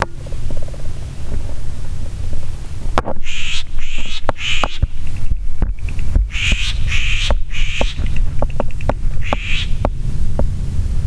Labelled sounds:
Florida Scrub Jay (Aphelocoma coerulescens)
- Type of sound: call
- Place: Mims, Brevard County, Florida, United States
- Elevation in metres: 0
- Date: 2023-02-02 09:30
- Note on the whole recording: Unmodified recording. Three Florida Scrub Jays were in tree above my head. Recording has the sound of their bill clicking as well as two kinds of calls. Pine and palm trees dot this habitat of mostly low vegetation, including palmettos, small Sabal Palms, a few shrubs and many grasses. Some of the ground is very white sand with earth stars